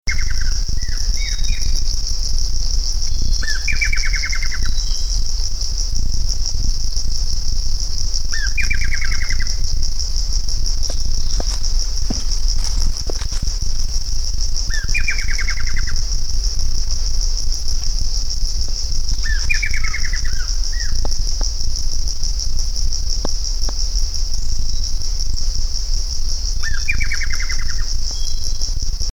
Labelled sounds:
Blackish Antbird (Cercomacroides nigrescens)
- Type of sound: song
- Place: ACP Abra Patricia-Alto Nieva, San Martín, Peru
- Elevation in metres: 1800
- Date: 2005-08-30 10:40